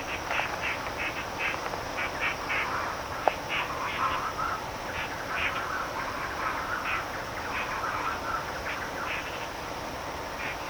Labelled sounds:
Mato Grosso Antbird (Cercomacra melanaria)
- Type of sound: alarm call